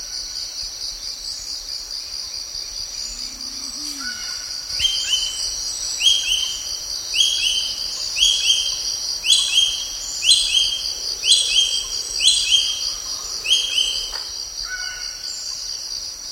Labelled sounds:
Variable Goshawk (Accipiter hiogaster)
- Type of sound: call
- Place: Kisol, Flores, Indonesia
- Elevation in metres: 160
- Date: 2015-08-01 08:30